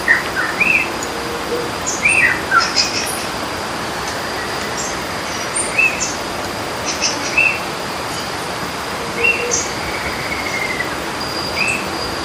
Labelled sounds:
Chilean Elaenia (Elaenia chilensis)
- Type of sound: song
- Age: adult
- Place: Parque Estadual Altamiro de Moura Pacheco, Goianápolis, Goiás, Brazil
- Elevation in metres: 800
- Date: 2021-06-15 9:56